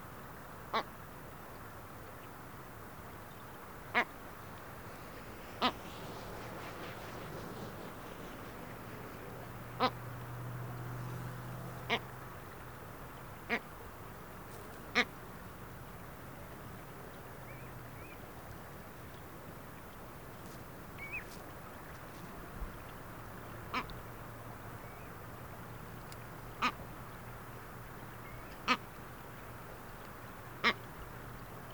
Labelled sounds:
Great Skua (Stercorarius skua)